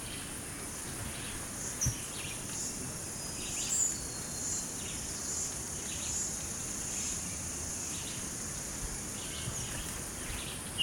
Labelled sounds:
Green-winged Saltator (Saltator similis)
- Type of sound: song